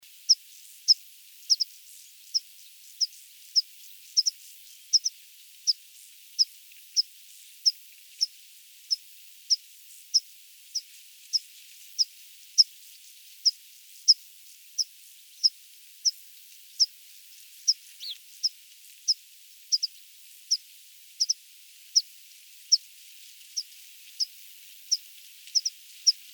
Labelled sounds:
Meadow Pipit (Anthus pratensis)
- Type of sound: call
- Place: Great Britain, Dorset, England, United Kingdom
- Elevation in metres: 30
- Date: 2020-08-13 14:47